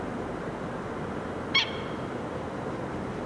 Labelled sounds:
Black-winged Stilt (Himantopus himantopus)
- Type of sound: nocturnal flight call
- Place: Plaça Vila VNG - Catalunya, Spain
- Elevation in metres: 20
- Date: 2022-06-16 05:10